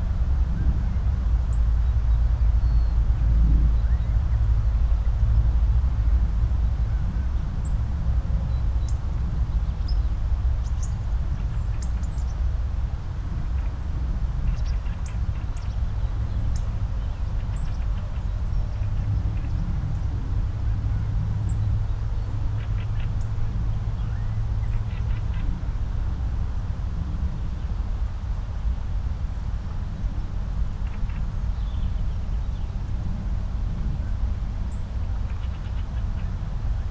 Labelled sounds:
Hawfinch (Coccothraustes coccothraustes)
- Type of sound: call